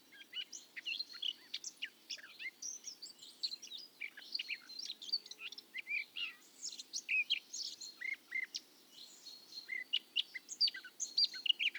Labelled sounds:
Eurasian Blackcap (Sylvia atricapilla)
- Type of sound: song
- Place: Frostbrunnsdalen, Borlänge, Sweden
- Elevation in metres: 120
- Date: 1980-06-14 03:00
- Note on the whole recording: Song from a high tree in the deciduous forest of the valley